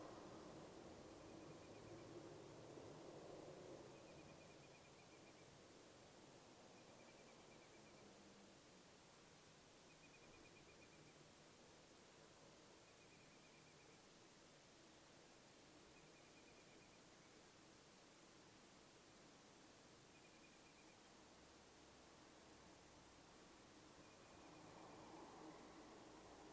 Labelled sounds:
Eurasian Whimbrel (Numenius phaeopus)
- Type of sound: flight call, nocturnal flight call
- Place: Coudray, Mayenne, Pays de la Loire, France
- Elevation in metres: 70
- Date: 2020-08-31 05:00